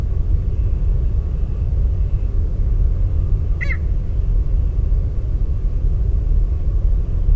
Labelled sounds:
Little Bittern (Ixobrychus minutus)
- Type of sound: nocturnal flight call
- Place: Devesa de L'Albufera, Valencia, Spain
- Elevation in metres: 0
- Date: 2022-05-18 00:30